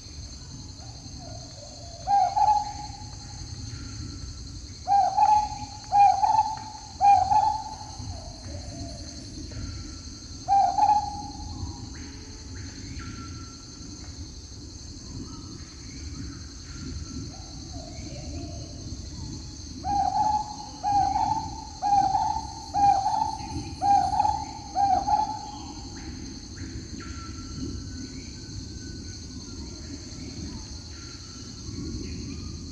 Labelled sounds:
Marbled Wood Quail (Odontophorus gujanensis)
- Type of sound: song